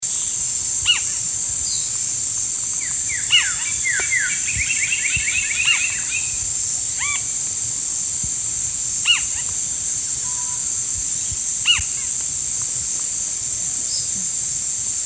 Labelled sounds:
Plain-crowned Spinetail (Synallaxis gujanensis)
- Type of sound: song
- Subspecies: huallagae
- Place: Orellana: river island at Añangu, Ecuador
- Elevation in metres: 220
- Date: 1994-12-30